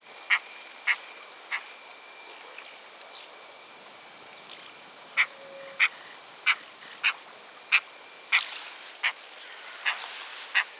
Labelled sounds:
Caspian Tern (Hydroprogne caspia)
- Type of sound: call
- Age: adult
- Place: 延庆野鸭湖湿地公园, Beijing, Beijing, China
- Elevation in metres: 60
- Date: 2022-09-24 08:36
- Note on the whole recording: bird flying in circles above the water surface